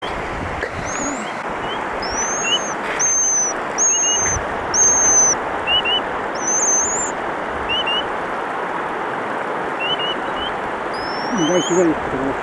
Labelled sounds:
Grey-tailed Tattler (Tringa brevipes)
- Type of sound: alarm call, call
- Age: adult, juvenile
- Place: Momskiy Natsional'nyy Ulus, Sakha Republic, Russian Federation
- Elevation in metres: 1200
- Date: 2021-07-01 17:00
- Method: field recording, in the hand
- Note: downy chick 1 day old